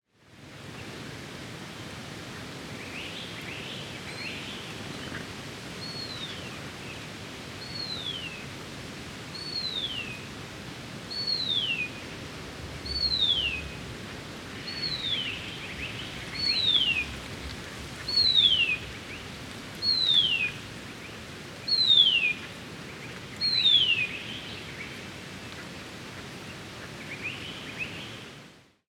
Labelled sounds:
Horsfield's Bronze Cuckoo (Chrysococcyx basalis)
- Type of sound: song
- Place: The Pilliga, New South Wales, Australia
- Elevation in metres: 320
- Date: 2020-06-27 08:30